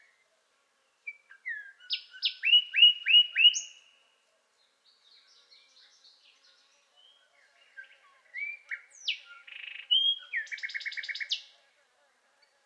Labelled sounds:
Sinaloa Wren (Thryophilus sinaloa)